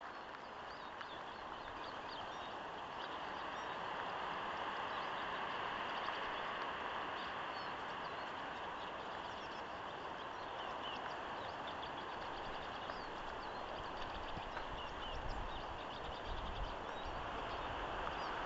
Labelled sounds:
Eurasian Siskin (Spinus spinus)
- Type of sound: song
- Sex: male
- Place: Gornomariyskiy rayon, Mari El Republic, Russian Federation
- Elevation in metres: 80
- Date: 2013-04-29 18:30
- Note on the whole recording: nest on the top of spruce, strong wind blows